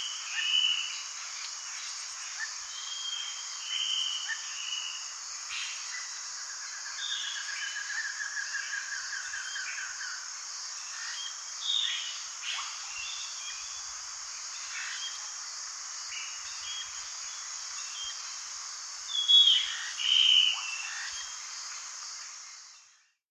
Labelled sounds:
Black-spotted Bare-eye (Phlegopsis nigromaculata)
- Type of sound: song